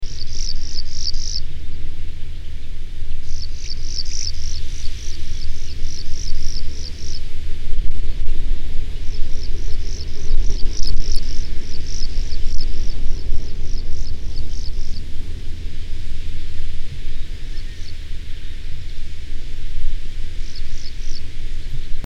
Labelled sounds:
Delicate Prinia (Prinia lepida)
- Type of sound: song
- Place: Göksü delta, Turkey
- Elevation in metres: 0
- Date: 2002-06-17 09:40